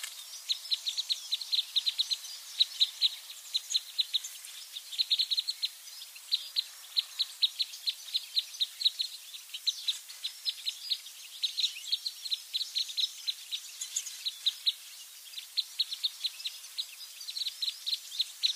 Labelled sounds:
Red Crossbill (Loxia curvirostra)